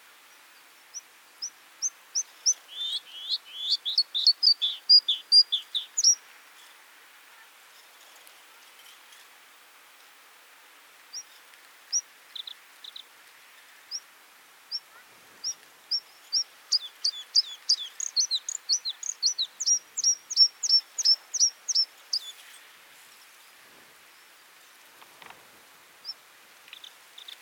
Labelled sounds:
Bluethroat (Luscinia svecica)